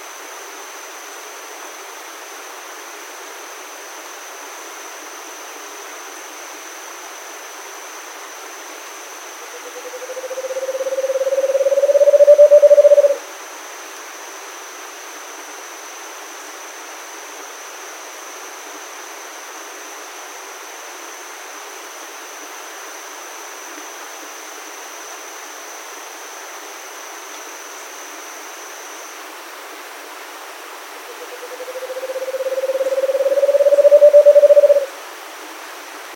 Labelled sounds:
Scaled Antpitta (Grallaria guatimalensis)
- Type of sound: song